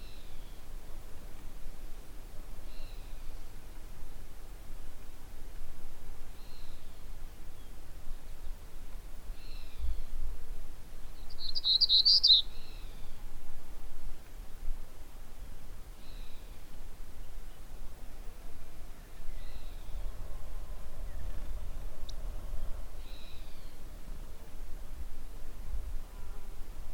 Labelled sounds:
Black-throated Grey Warbler (Setophaga nigrescens)
- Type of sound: song